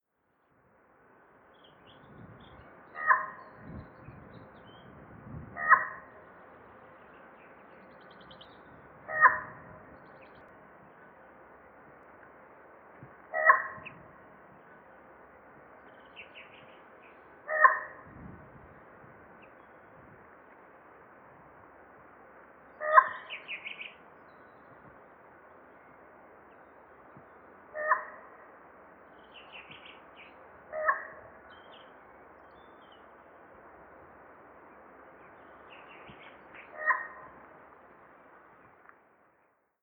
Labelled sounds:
Northern Raven (Corvus corax)
- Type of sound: call
- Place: Emst, Epe, Gelderland, Netherlands
- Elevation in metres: 40
- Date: 2017-03-29 09:29
- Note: pair present with a nest... when approaching the nest site this call was made by one of the ravens